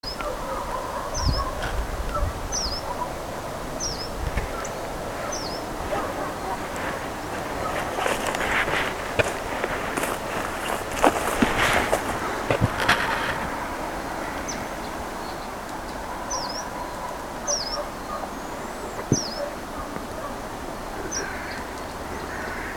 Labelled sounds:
Yellow-browed Warbler (Phylloscopus inornatus)
- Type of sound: call
- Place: Khonuu, Momskiy Natsional'nyy Ulus, Respublika Sakha (Yakutiya), Russian Federation
- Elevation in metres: 190
- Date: 2018-07-12 14:00